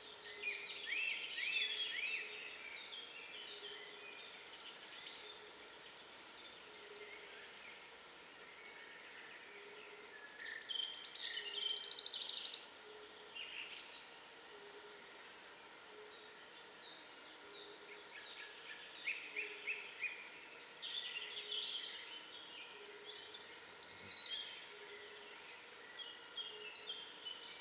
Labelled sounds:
Wood Warbler (Phylloscopus sibilatrix)
- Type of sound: song